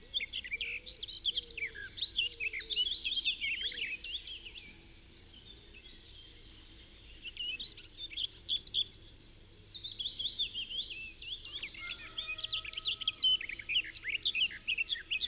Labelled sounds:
Garden Warbler (Sylvia borin)
- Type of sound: song